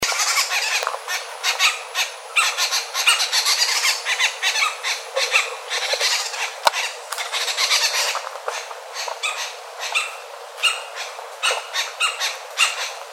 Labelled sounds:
Puerto Rican Woodpecker (Melanerpes portoricensis)
- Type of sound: call, duet
- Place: Laguna Tortuguero, Puerto Rico
- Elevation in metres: 20
- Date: 2010-04-04 12:45
- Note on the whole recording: Natural vocalizations in semi-deciduous woodland. Female seemed to be doing most of the vocalizing